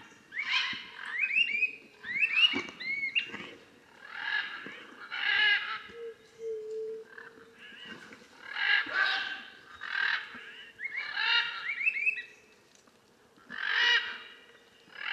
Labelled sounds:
Military Macaw (Ara militaris)
- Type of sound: call